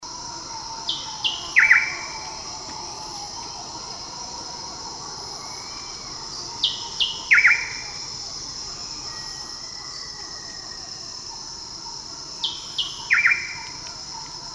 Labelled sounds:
Buff-breasted Wren (Cantorchilus leucotis)
- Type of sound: song
- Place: Reserva Extrativista Alto Juruá. Foz do Tejo, Brazil
- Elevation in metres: 220
- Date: 1999-09-27 06:44
- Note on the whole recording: Trail to Lago do Nonato - right bank of Rio Tejo - transitional forest